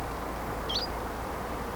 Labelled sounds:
Common Chiffchaff (Phylloscopus collybita)
- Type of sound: aberrant, call
- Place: Davron, Yvelines, Île-de-France, France
- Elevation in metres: 110
- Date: 2021-09-11 07:30